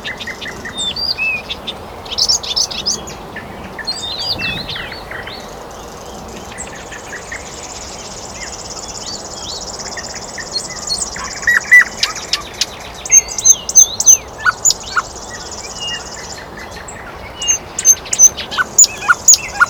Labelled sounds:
Thrush Nightingale (Luscinia luscinia)
- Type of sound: song